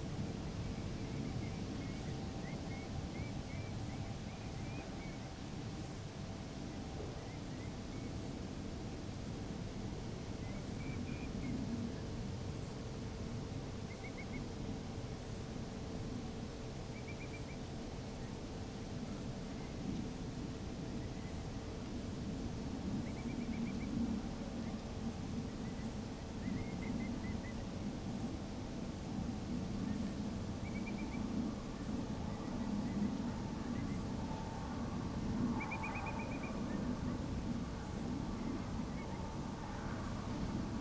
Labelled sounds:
Eurasian Whimbrel (Numenius phaeopus)
- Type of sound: nocturnal flight call